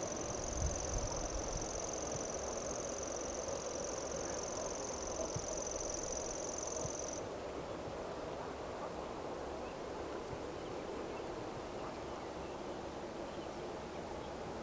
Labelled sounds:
Common Grasshopper Warbler (Locustella naevia)
- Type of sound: song